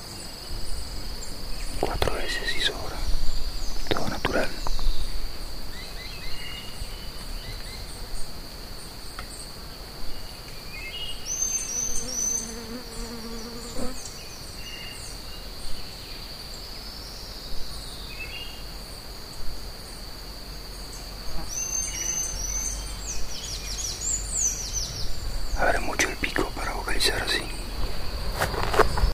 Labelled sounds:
Buff-banded Tyrannulet (Mecocerculus hellmayri)
- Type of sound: song